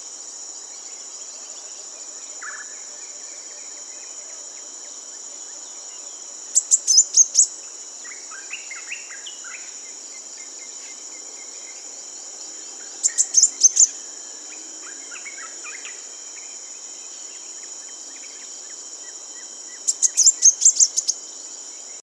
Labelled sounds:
Crimson Sunbird (Aethopyga siparaja)
- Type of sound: song